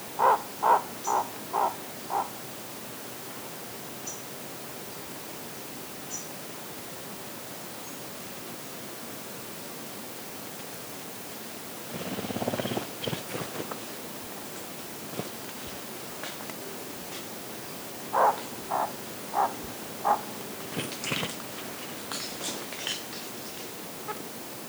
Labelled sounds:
Wagler's Toucanet (Aulacorhynchus wagleri)
- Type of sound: call